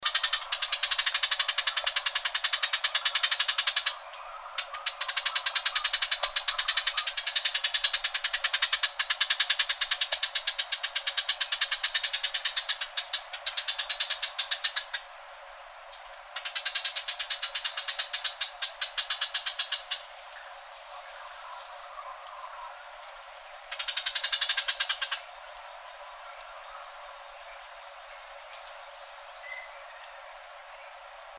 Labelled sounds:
Buff-breasted Wren (Cantorchilus leucotis)
- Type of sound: song
- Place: Parque Nacional Natural Macuira, Colombia
- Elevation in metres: 500
- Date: 2005-07-05 08:00